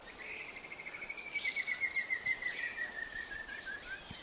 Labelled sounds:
Ivory-billed Woodcreeper (Xiphorhynchus flavigaster)
- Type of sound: song
- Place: Cresta Montosa, Chinandega Department, Nicaragua
- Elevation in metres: 220
- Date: 2016-03-31 08:30